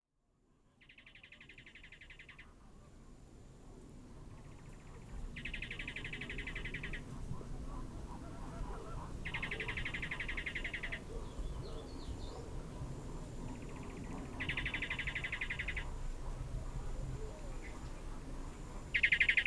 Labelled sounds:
Mangrove Vireo (Vireo pallens)
- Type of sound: call
- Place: Hunucmá, Yucatán, Mexico
- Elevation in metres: 0
- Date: 2017-05-02 08:00
- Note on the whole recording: Recorder Ornitronik Microphone Parabolic Stereo and Zoom h4n Pro